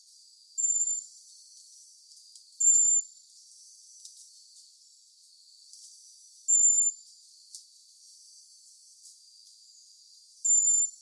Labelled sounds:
Sulawesi Dwarf Kingfisher (Ceyx fallax)
- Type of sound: call
- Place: Sulawesi: Tangkoko hills, Indonesia
- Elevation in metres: 90
- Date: 2017-07-30 14:00